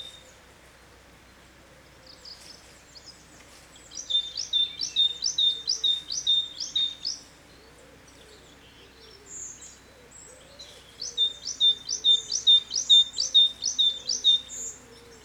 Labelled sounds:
Great Tit (Parus major)